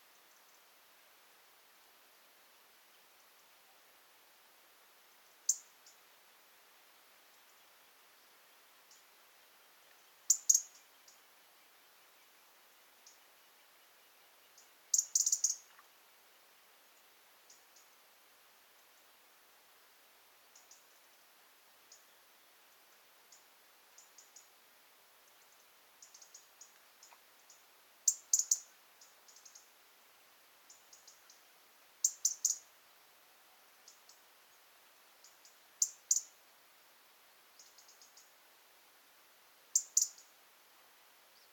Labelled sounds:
European Robin (Erithacus rubecula)
- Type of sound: call